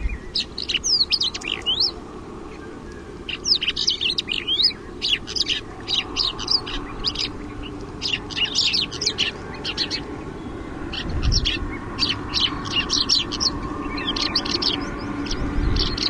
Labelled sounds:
Sykes's Lark (Galerida deva)
- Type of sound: song